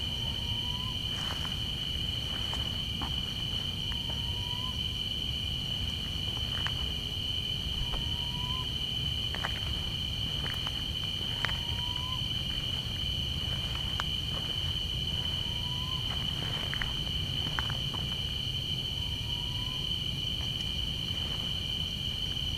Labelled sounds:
Eastern Screech Owl (Megascops asio)
- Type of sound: B call